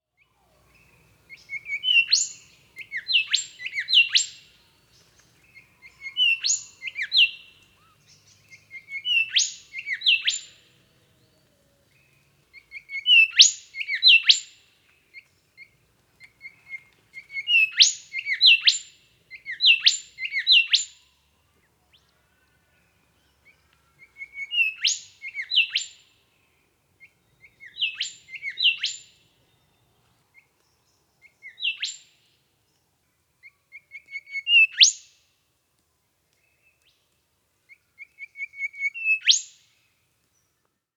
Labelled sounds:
Western Whistler (Pachycephala fuliginosa)
- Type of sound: song
- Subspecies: occidentalis
- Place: Congelin Dam, Dryandra Woodland, Western Australia, Australia
- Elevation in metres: 280
- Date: 2017-07-25 08:30